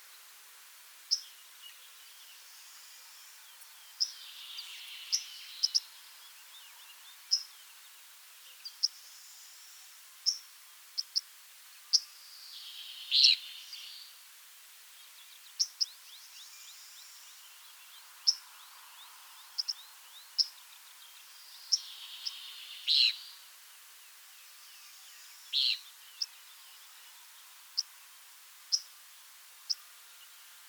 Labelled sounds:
Corn Bunting (Emberiza calandra)
- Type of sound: call